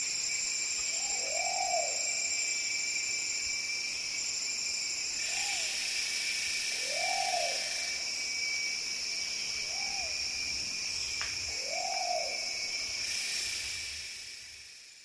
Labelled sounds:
Plumbeous Pigeon (Patagioenas plumbea)
- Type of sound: call
- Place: Reserve Naturelle Regionale Tresor, Roura, French Guiana
- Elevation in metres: 240
- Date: 2017-09-04 09:00